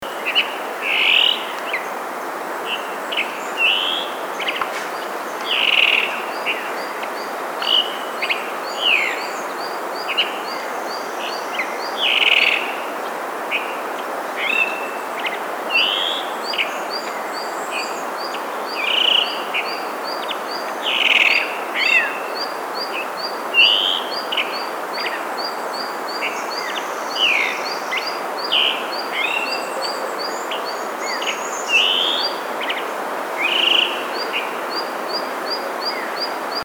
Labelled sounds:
Long-tailed Thrush (Zoothera dixoni)
- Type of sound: song
- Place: below Mengbishan, Sichuan, China
- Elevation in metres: 4100
- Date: 2013-06-01 12:05